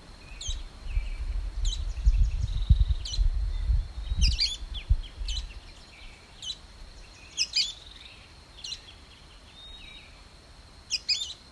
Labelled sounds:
Sooty-fronted Spinetail (Synallaxis frontalis)
- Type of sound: song